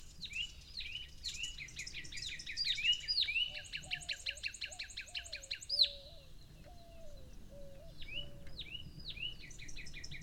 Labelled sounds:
Northern Cardinal (Cardinalis cardinalis)
- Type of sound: song
- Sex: male
- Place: Ahome, Sinaloa, Mexico
- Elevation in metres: 50
- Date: 2020-03-14 08:00
- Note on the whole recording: wildtronics mono amplified , DR05 tascam audacity normalized -10 db. aufilter